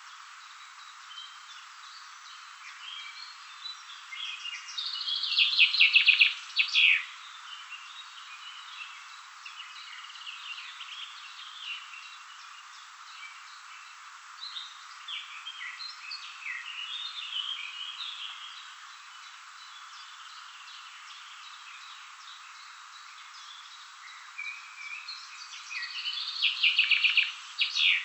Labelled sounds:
Common Chaffinch (Fringilla coelebs)
- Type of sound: song